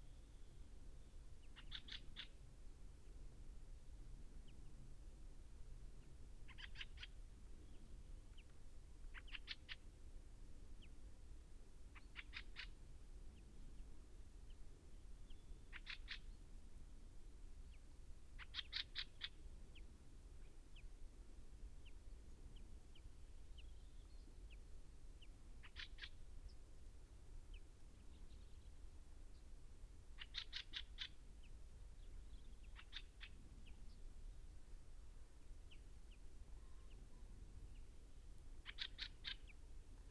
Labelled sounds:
Fieldfare (Turdus pilaris)
- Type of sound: call